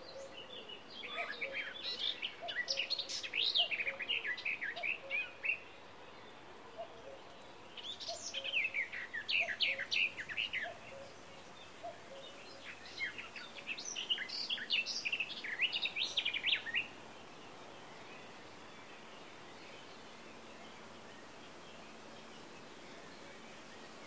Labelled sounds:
Garden Warbler (Sylvia borin)
- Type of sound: song